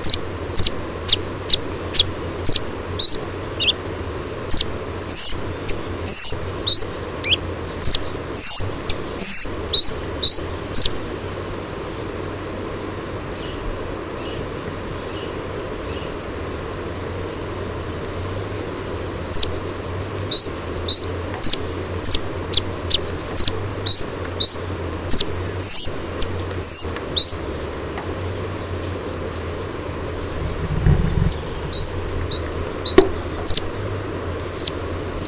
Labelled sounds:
Scaly-breasted Hummingbird (Phaeochroa cuvierii)
- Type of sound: song